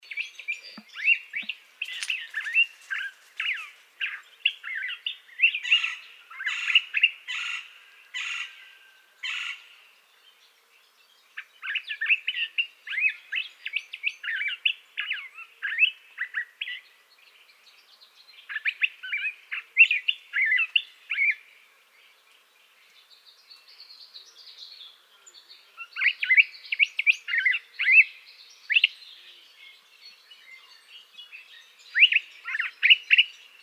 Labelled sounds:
Curve-billed Thrasher (Toxostoma curvirostre)
- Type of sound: call, song
- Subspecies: maculatum
- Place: Arroyo La Aduana, Álamos, Sonora, Mexico
- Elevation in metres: 500
- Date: 2016-03-20 08:08
- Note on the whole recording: one singing strongly, and 3:20 to about 4:25 switched to another, potentially its mate, nearby giving a softer, different type of song; call at 4:57; maculatum; Individual No 2 recorded today, 2nd recording of it